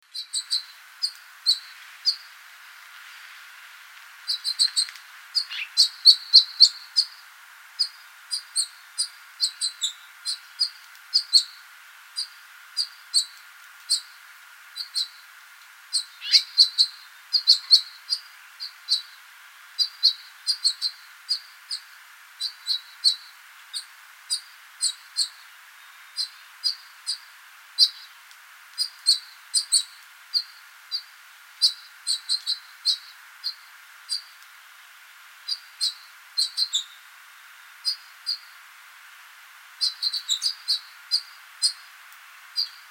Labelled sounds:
House Finch (Haemorhous mexicanus)
- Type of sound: call
- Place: 2310 North Wygant Street, North Portland, Multnomah County, Oregon, United States
- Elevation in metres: 60
- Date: 2020-05-24 08:17